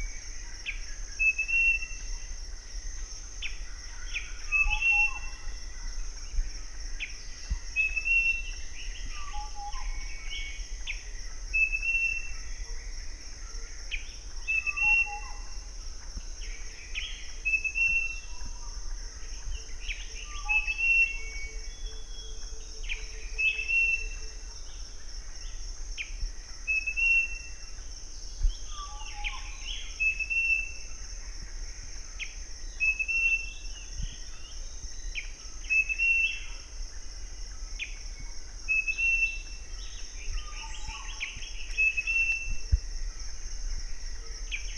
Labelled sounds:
Blackcap Illadopsis (Illadopsis cleaveri)